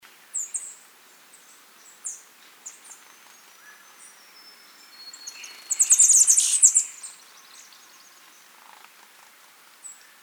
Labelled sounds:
Brassy-breasted Tanager (Tangara desmaresti)
- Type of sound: call
- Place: Estrada da Graciosa, Paraná state, Brazil
- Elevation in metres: 910
- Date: 2008-08-11 08:26
- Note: The loud burst was given in flight